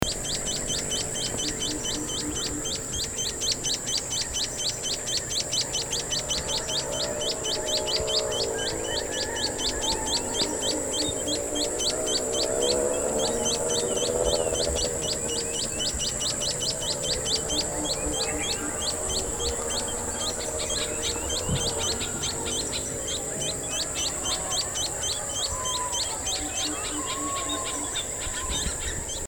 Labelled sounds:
Chestnut Munia (Lonchura atricapilla)
- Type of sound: call, flight call
- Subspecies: jagori
- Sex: female, male
- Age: adult
- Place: Kinabatangan District (near Kinabatangan), Bahagian Sandakan, Sabah, Malaysia
- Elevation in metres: 10
- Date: 2022-05-26 16:30